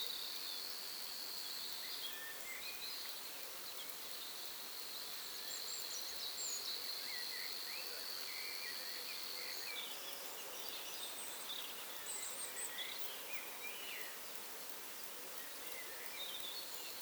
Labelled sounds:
Savi's Warbler (Locustella luscinioides)